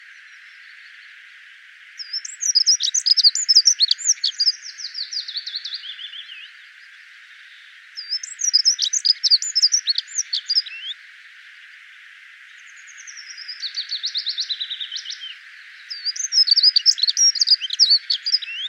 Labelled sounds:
Dunnock (Prunella modularis)
- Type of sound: song
- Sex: male
- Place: Sørdalen, Bardu, Troms, Norway
- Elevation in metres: 100
- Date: 2006-06-04 05:30